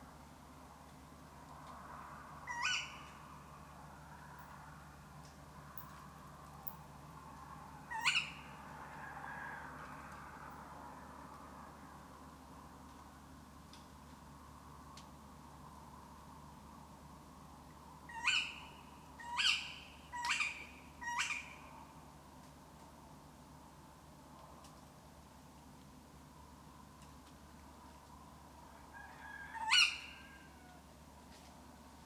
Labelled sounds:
Tawny Owl (Strix aluco)
- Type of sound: call